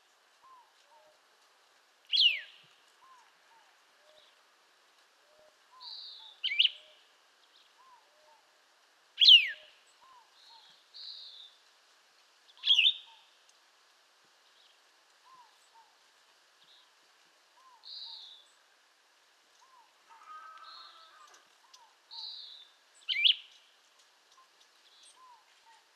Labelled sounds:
Western Wood Pewee (Contopus sordidulus)